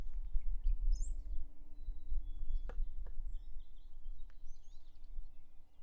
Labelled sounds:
Brown-headed Cowbird (Molothrus ater)
- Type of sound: song
- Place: Selwyn (near Bridgenorth), Peterborough County, Ontario, Canada
- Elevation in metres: 260
- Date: 2020-04-18 09:30